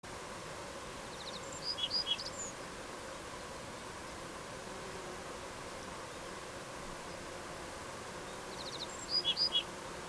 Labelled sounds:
Little Bunting (Emberiza pusilla)
- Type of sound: song
- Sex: male
- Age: adult
- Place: Momskiy Natsional'nyy Ulus, Sakha Republic, Russian Federation
- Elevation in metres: 500
- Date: 2021-06-12 15:30